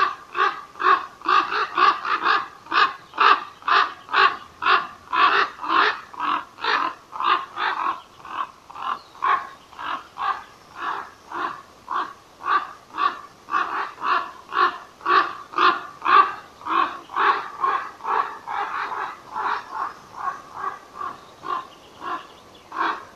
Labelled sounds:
Northern Raven (Corvus corax)
- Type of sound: call